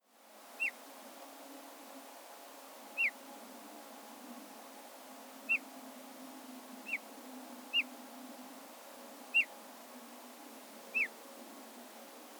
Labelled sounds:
Desert Lark (Ammomanes deserti)
- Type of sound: call
- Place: Guetar, Gafsa, Tunisia
- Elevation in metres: 190
- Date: 2016-02-19 11:15
- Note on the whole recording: High-pass filtered (500Hz, 24dB)